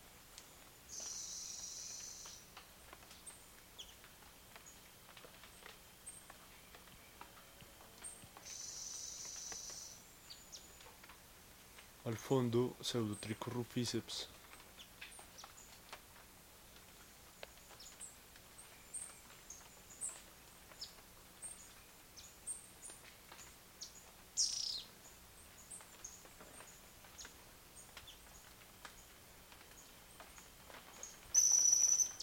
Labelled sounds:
Rufous-headed Pygmy Tyrant (Pseudotriccus ruficeps)